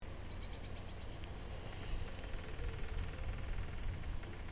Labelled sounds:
Lesser Spotted Woodpecker (Dryobates minor)
- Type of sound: drumming
- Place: Herford, Mozartstraße (near Herford), Detmold, Nordrhein-Westfalen, Germany
- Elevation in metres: 100
- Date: 2022-07-10 11:30